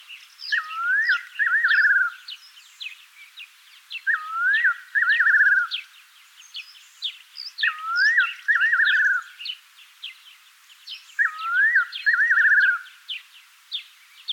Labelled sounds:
Fiery-necked Nightjar (Caprimulgus pectoralis)
- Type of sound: song
- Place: City of Matlosana, Southern DC, North West, South Africa
- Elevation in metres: 1400
- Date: 2020-03-16 06:00
- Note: Calling and flying in the dark